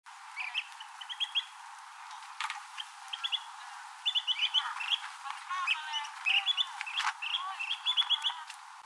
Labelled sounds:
Blue-tailed Bee-eater (Merops philippinus)
- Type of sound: call
- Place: Khao Din Sor, Chumphon province, Thailand
- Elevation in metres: 200
- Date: 2017-11-10 13:30